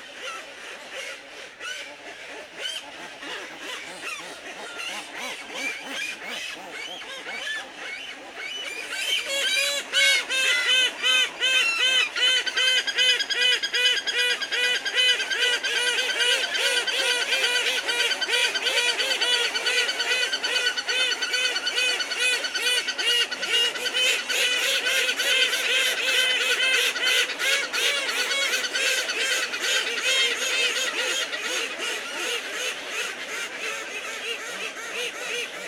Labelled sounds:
Westland Petrel (Procellaria westlandica)